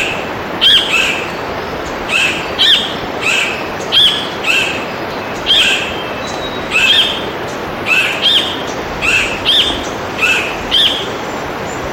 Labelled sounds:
Greater Lophorina (Lophorina superba)
- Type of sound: song